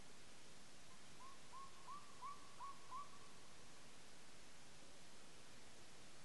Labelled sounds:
Golden Eagle (Aquila chrysaetos)
- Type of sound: flight call
- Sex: male
- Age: adult
- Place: Vindeln, Vindeln Municipality, Västerbottens län, Sweden
- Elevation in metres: 170
- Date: 2023-04-05 05:30
- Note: An unmodified 1-series variant of the assumed contact call in XC842200 (updated), where a closer description and discussion can be found. Territory code: Vin99AC; coordinates given are not for that site but for the center of Vindeln in Vindeln municipality. The recording was made within approx. 500 m from the nest, with quite open terrain all way between; recorder being deployed in October 2022 with delayed start date until 11 March 2023. Habitat: hillside with coniferous forest of spruce (Picea abies) and pine (Pinus sylvestris), altidude: approx. 280-290 m asl